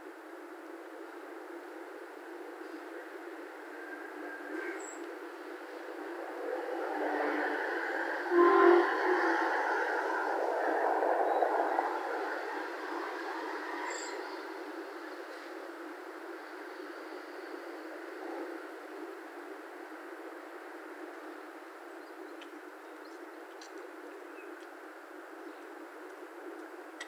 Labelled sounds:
Common Blackbird (Turdus merula)